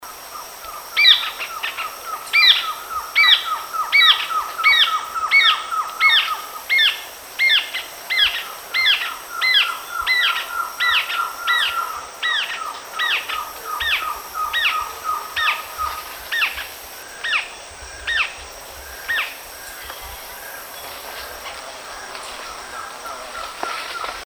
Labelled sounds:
Paradise Jacamar (Galbula dea)
- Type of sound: canto
- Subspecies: amazonum
- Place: Sítio do Seu Esdras - M. Direita, Porto Velho-RO, Rondônia, Brazil
- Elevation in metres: 90
- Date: 2013-12-09 10:50
- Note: habitat:Amazônia - Terra Firme; recorder:Sony; microphone:Sennheiser ME-066; volume setting:automático; weather:Ensolarado